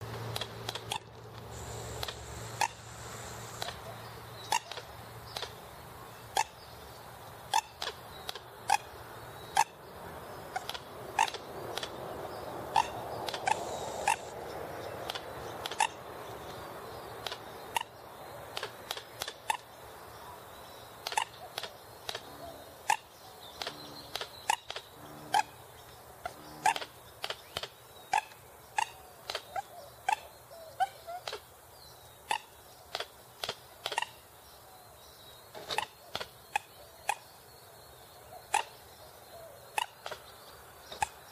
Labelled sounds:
American Coot (Fulica americana)
- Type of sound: alarm call
- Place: Sitio Ramsar Río San Pedro-Meoqui, Meoqui Municipality, Chihuahua, Mexico
- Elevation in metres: 1100
- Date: 2017-03-22 11:00